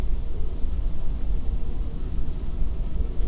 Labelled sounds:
Spotted Flycatcher (Muscicapa striata)
- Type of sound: nocturnal flight call
- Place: Copper Lane, Meath, County Meath, Ireland
- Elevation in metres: 90
- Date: 2022-08-24 01:00
- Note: One of several nocmig recording